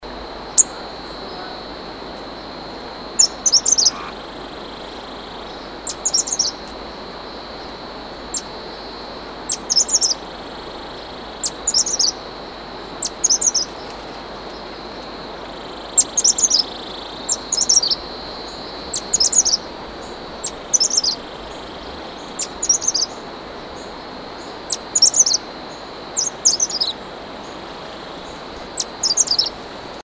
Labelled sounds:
Grey-sided Bush Warbler (Cettia brunnifrons)
- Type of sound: call, song
- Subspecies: brunnifrons
- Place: Wangdue Valley, Bhutan
- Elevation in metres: 1800
- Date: 2012-11-03 11:00
- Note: two excited birds next to the road